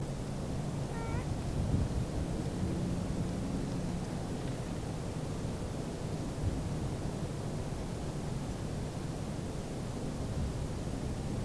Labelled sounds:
Great Horned Owl (Bubo virginianus)
- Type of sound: call
- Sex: female, male
- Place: Big Santa Anita Canyon, San Gabriel Mountains, Los Angeles County, California, United States
- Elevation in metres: 600
- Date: 2013-02-14 19:12
- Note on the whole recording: Natural vocalizations by female and male great horned owls. The lower-frequency sounds came from the male. Habitat: Deep canyon system with coast and canyon live oaks, Coulter pines, California bay, Mexican elderberry, chaparral, and bigcone Douglas fir, sycamores, and white alders. Modifications to the file: cropped at both ends and amplified by a factor of two. Equipment: Olympus LS-10 with a Sennheiser MKE-400 short shotgun microphone